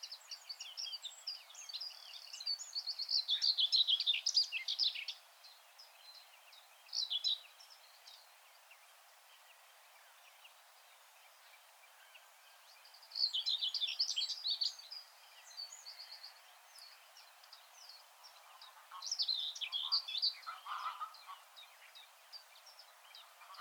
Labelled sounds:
Common Whitethroat (Curruca communis)